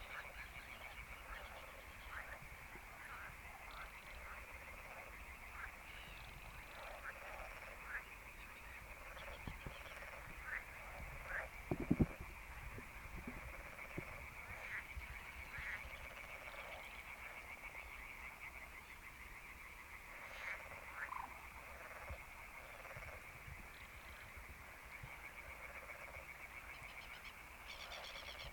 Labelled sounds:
Baillon's Crake (Zapornia pusilla)
- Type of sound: song